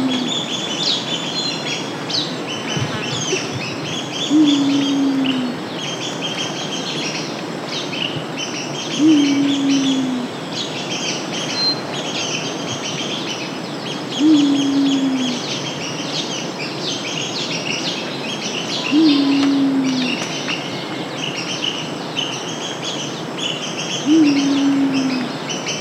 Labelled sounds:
Pink-headed Imperial Pigeon (Ducula rosacea)
- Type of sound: call